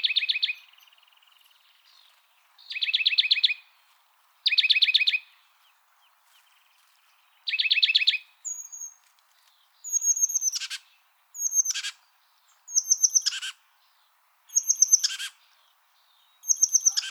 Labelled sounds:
Oak Titmouse (Baeolophus inornatus)